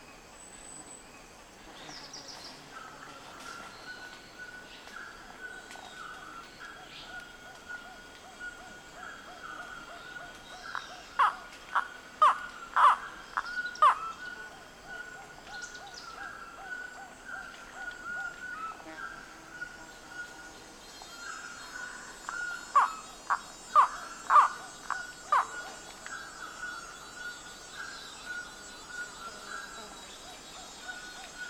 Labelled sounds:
Manu Antbird (Cercomacra manu)
- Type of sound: song